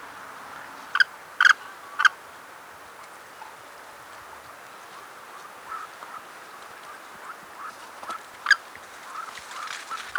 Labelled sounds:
Andean Goose (Chloephaga melanoptera)
- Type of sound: alarm call, call
- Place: El Alfalfal, Rio Colorado, San José de Maipo, Santiago, Chile
- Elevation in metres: 1315
- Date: 2022-07-16 15:00